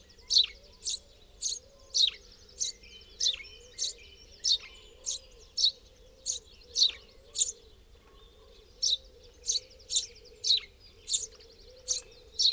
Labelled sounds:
Eurasian Tree Sparrow (Passer montanus)
- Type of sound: call